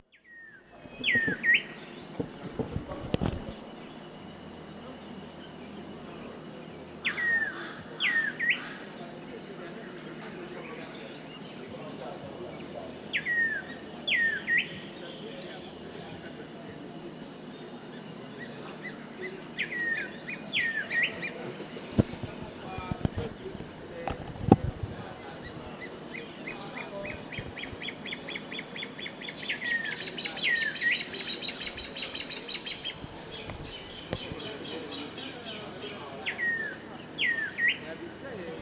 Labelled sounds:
African Emerald Cuckoo (Chrysococcyx cupreus)
- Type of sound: song
- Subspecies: cupreus
- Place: Kakum National Park, Ghana
- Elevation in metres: 150
- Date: 2021-11-11 11:30